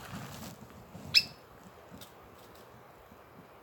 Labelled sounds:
Arafura Shrikethrush (Colluricincla megarhyncha)
- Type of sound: call
- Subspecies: parvula
- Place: Lee Point, Darwin Municipality, Northern Territory, Australia
- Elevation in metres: 10
- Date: 2022-06-18 08:07